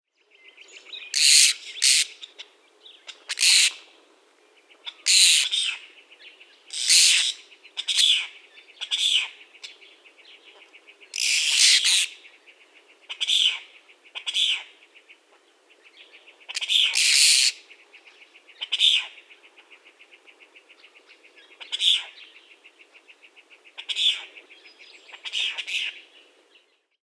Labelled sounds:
Apostlebird (Struthidea cinerea)
- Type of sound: alarm call
- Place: Paroo Darling National Park, New South Wales, Australia
- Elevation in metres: 120
- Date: 2020-08-25 10:00